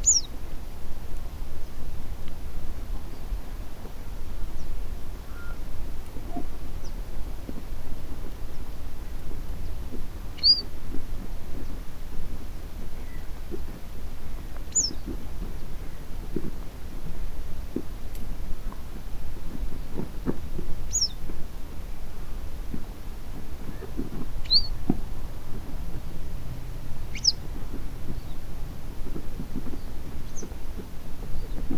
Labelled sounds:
Western Yellow Wagtail (Motacilla flava)
- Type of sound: song